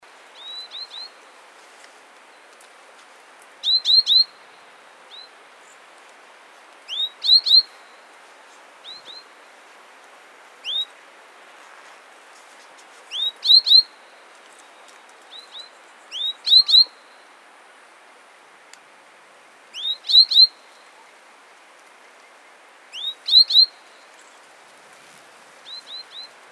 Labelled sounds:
Plumbeous Euphonia (Euphonia plumbea)
- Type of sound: call, song
- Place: Cordillera Escalera 2, San Martin, Peru
- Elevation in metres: 550
- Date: 2013-07-05 10:30
- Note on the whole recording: Response to playback from a pair (probably the same pair as in XC142017 ), with the male on-mic. The bird was perched about 3m up in shrub woodland on knife ridge